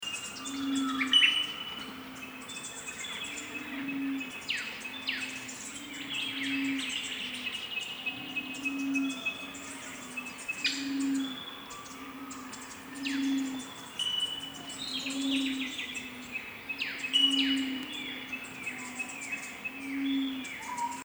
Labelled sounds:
Common Bronzewing (Phaps chalcoptera)
- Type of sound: call
- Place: Mountain Lagoon, Hawkesbury City Council, New South Wales, Australia
- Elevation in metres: 550
- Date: 2020-09-16 06:30